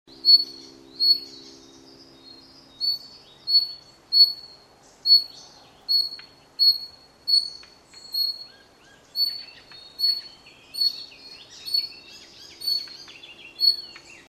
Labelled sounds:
Thrush Nightingale (Luscinia luscinia)
- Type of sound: alarm call
- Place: Kiiskimäki, Lappeenranta, South Karelia, Finland
- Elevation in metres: 100
- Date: 2013-06-16